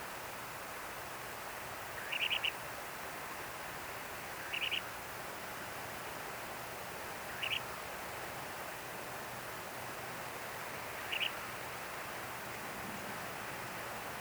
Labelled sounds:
Kentish Plover (Charadrius alexandrinus)
- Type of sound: song